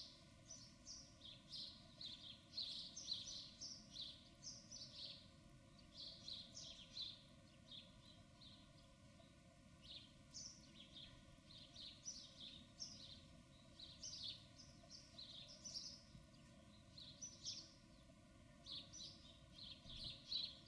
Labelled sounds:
House Sparrow (Passer domesticus)